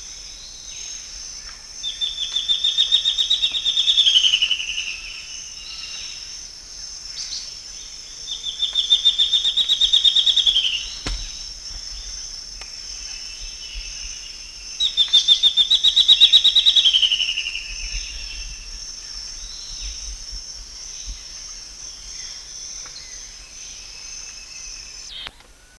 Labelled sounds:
Rufous-faced Antbird (Myrmelastes rufifacies)
- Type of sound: song